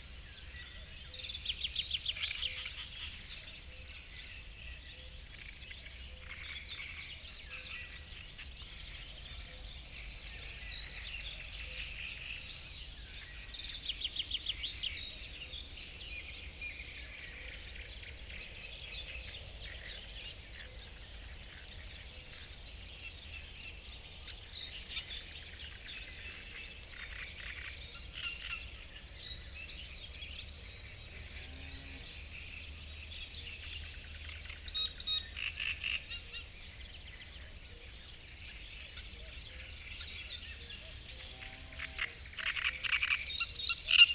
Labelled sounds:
Marsh Frog (Pelophylax ridibundus)
- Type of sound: advertisement call